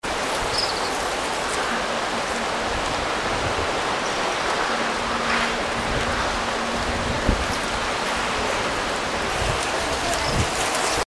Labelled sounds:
African Palm Swift (Cypsiurus parvus)
- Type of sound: call
- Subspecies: brachypterus
- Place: Atlantic Beach Hotel, Limbe, Cameroon
- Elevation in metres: 0
- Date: 2012-04-07
- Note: Several birds were flying about but only a few calls were made, I tried to filter out some of the ocean sounds